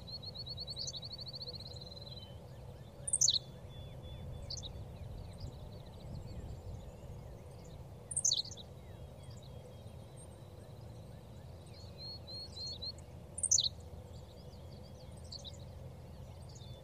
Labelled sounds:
Henslow's Sparrow (Centronyx henslowii)
- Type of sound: song